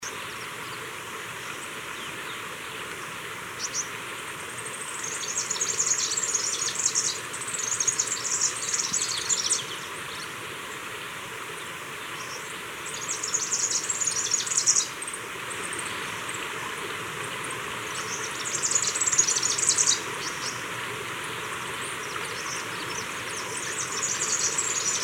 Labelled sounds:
Citrine Warbler (Myiothlypis luteoviridis)
- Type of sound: duet
- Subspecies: luteoviridis
- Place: Morona-Santiago: Páramo de Matanga, Ecuador
- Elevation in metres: 3300
- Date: 1992-11-15